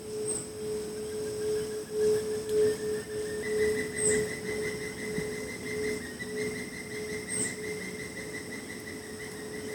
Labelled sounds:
Great Black Hawk (Buteogallus urubitinga)
- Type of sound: call
- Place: Araraquara, São Paulo, Brazil
- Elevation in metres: 500
- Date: 2020-09-29 17:57